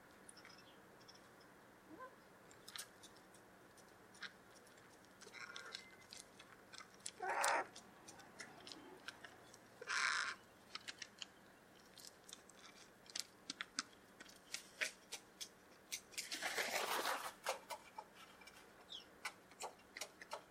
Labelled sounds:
Hooded Crow (Corvus cornix)